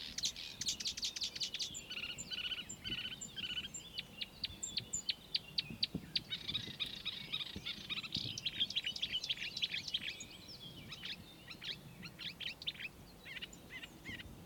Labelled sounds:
Marsh Warbler (Acrocephalus palustris)
- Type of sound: song